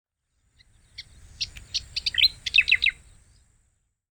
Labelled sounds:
Striated Grassbird (Megalurus palustris)